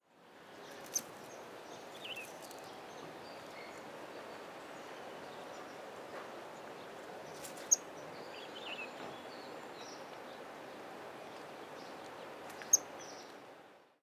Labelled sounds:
Reunion Olive White-eye (Zosterops olivaceus)
- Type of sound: call
- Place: Cilaos, Arrondissement of Saint-Pierre, France
- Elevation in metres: 1200
- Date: 2017-09-28 11:10